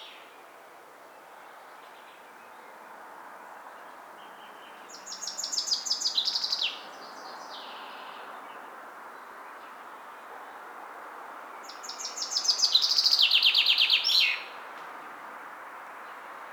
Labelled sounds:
Common Chaffinch (Fringilla coelebs)
- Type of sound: song